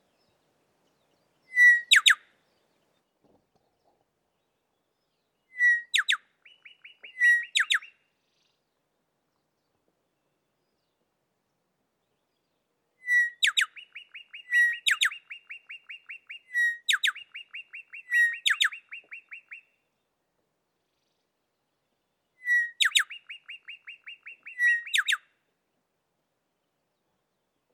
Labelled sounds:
Bokmakierie (Telophorus zeylonus)
- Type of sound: duet
- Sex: female, male
- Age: adult
- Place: Makana Local Municipality (near KwaNdwanyana), Amatole, Eastern Cape, South Africa
- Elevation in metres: 170
- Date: 2021-10-02 09:00
- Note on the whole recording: One birds seen, probably the male, singing the initial part of the duet from the top of a low Acacia tree. The mate was dueting much further away but out of sight. Recorded on a warm, calm morning in spring